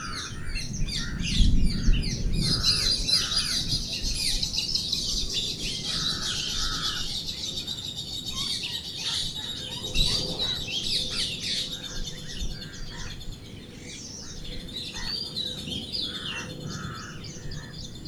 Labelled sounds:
Bronze-winged Jacana (Metopidius indicus)
- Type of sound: call
- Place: IIT Madras, Chennai, Tamil Nadu, India
- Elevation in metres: 10
- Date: 2019-04-06 08:17